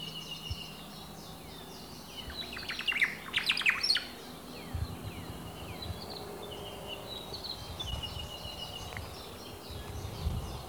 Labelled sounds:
Omao (Myadestes obscurus)
- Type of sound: song